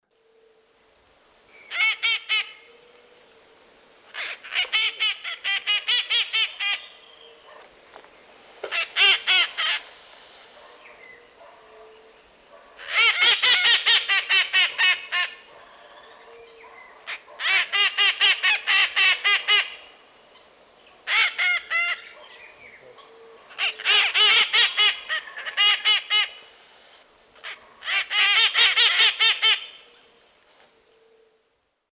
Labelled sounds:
Red-masked Parakeet (Psittacara erythrogenys)
- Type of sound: call, calls
- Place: Loja: Macará-Zapotillo road, Ecuador
- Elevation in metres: 600